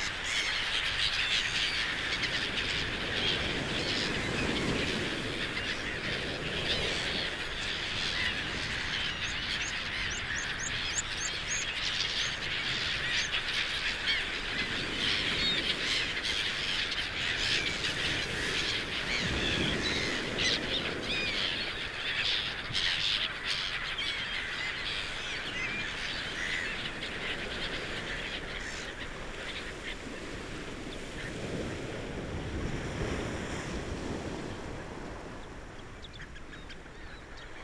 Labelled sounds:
Black-headed Gull (Chroicocephalus ridibundus)